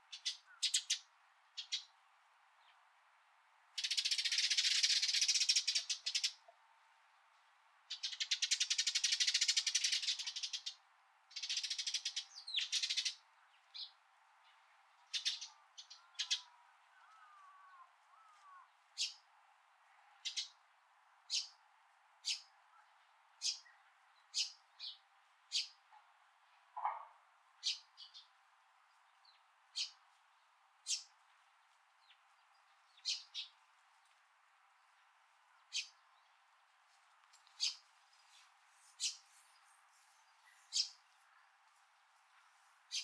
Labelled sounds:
Eurasian Tree Sparrow (Passer montanus)
- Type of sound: alarm call, call
- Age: adult
- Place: Oizumi Ryokuchi Park, Sakai, Osaka, Japan
- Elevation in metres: 20
- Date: 2023-04-25 11:47